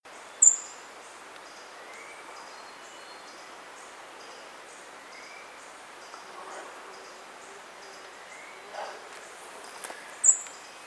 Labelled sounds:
Yellowish Flycatcher (Empidonax flavescens)
- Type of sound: call
- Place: San Gerardo da Dota, San Jose, Costa Rica
- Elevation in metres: 2600
- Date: 2018-12-29 06:55